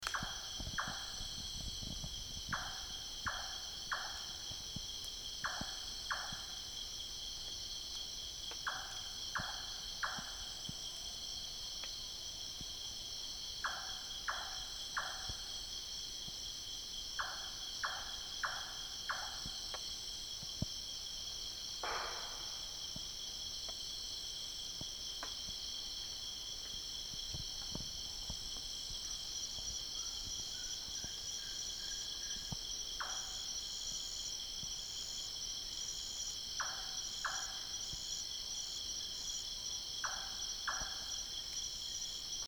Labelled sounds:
Large-tailed Nightjar (Caprimulgus macrurus)
- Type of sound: call
- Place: Sangkrous Preychheu Community Forest, Cambodia
- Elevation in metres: 60
- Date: 2010-11-12 05:30